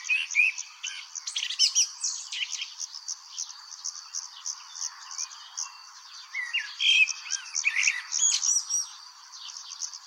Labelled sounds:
Common Blackbird (Turdus merula)